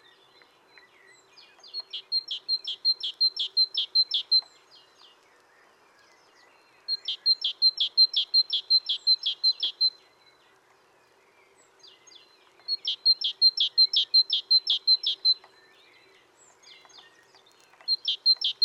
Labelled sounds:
Great Tit (Parus major)
- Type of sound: song